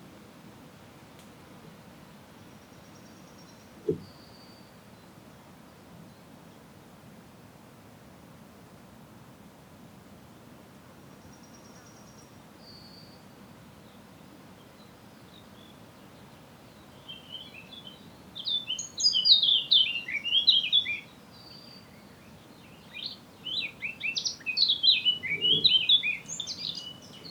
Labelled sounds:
Yellowhammer (Emberiza citrinella)